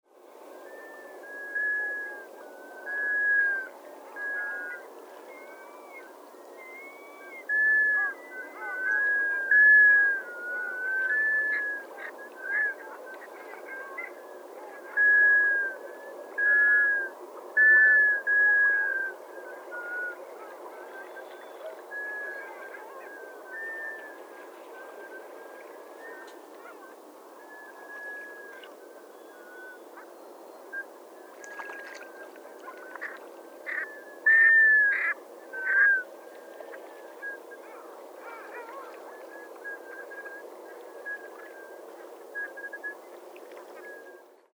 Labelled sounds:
Black Scoter (Melanitta americana)
- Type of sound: call, song
- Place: Les Escoumins, La Haute-Côte-Nord, Québec, Canada
- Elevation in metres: 0
- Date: 2015-05-16 07:08
- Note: See XC295510. Habitat: rocky coastline, mud flats